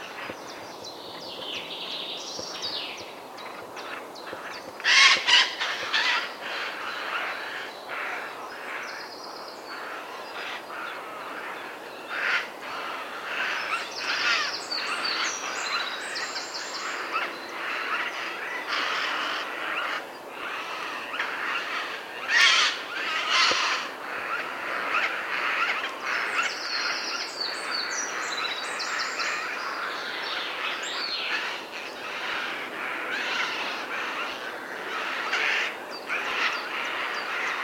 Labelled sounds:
Eurasian Jay (Garrulus glandarius)